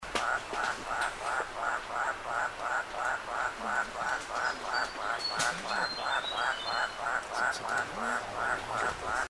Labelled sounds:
Forbes's Forest Rail (Rallicula forbesi)
- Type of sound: song, song - part of
- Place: below Kumul Lodge, Enga province, Papua New Guinea
- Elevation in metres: 2500
- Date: 2009-07-09 10:30